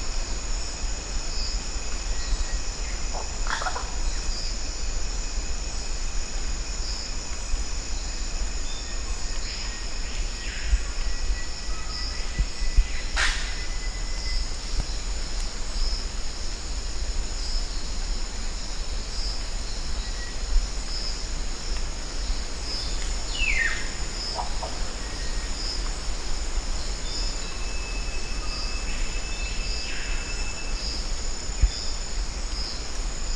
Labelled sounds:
Casqued Oropendola (Cacicus oseryi)
- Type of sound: call?